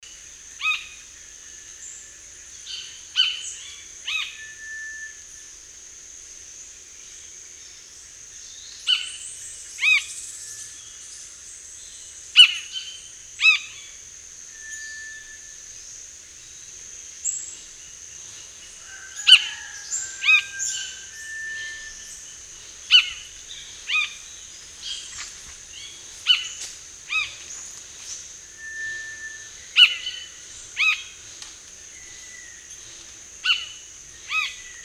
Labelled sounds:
Plain-crowned Spinetail (Synallaxis gujanensis)
- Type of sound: song
- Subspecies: gujanensis
- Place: Peperpot, Commewijne, Suriname
- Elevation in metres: 10
- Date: 2019-08-09 08:35